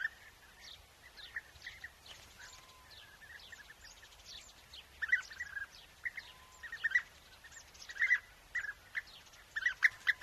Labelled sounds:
European Bee-eater (Merops apiaster)